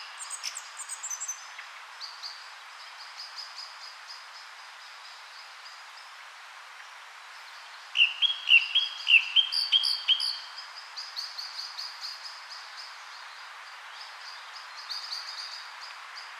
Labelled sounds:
Song Thrush (Turdus philomelos)
- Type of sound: song